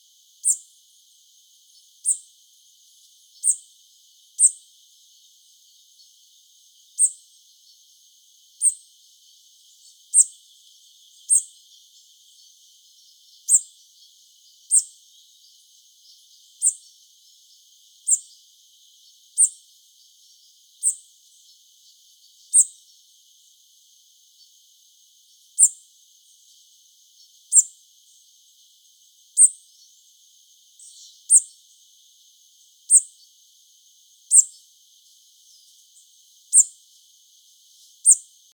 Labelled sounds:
Bananaquit (Coereba flaveola)
- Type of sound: call